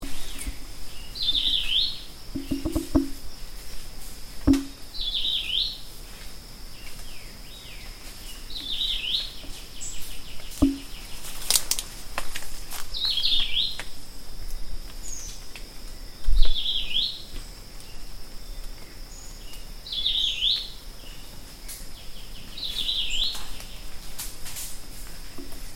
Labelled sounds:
Rufous-naped Greenlet (Pachysylvia semibrunnea)
- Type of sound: song
- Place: Sabanalarga, Antioquia, Colombia
- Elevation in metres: 1000
- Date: 2017-06-15 11:00
- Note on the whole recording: Male heard on canopy in forest interior of premontane forest. Recording distance was 12 meters